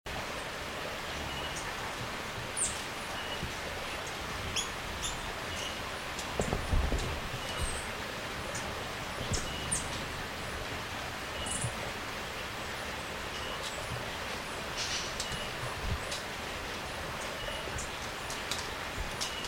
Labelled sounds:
Golden Tanager (Tangara arthus)